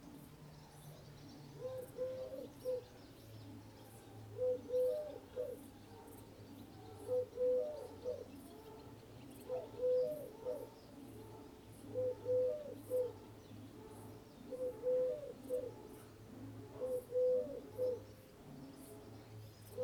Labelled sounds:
Eurasian Collared Dove (Streptopelia decaocto)
- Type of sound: song
- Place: Gmina Krzemieniewo (near Bojanice), leszczyński, Wielkopolskie, Poland
- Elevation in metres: 100
- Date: 2021-08-05 05:46
- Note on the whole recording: Small orchard at the edge of the village. Probably male. Recorder Zoom H1n. No edit. Probably the same bird as on XC668304 and XC668305